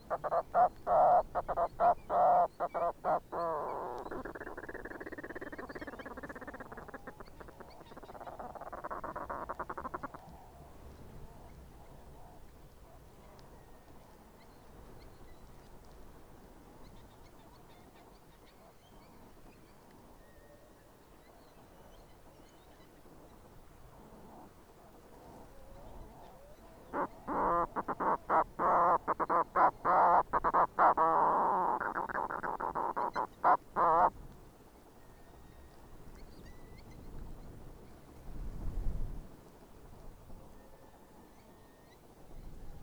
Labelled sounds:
Slender-billed Prion (Pachyptila belcheri)
- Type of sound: song